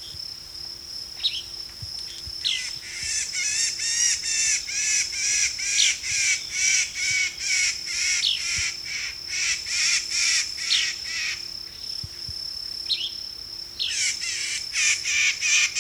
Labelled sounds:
Fasciated Wren (Campylorhynchus fasciatus)